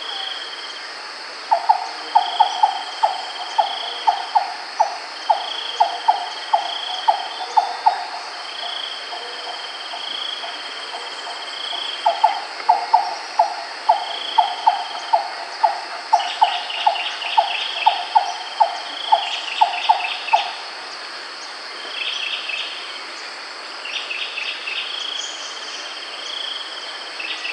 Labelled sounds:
Red-throated Barbet (Psilopogon mystacophanos)
- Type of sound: song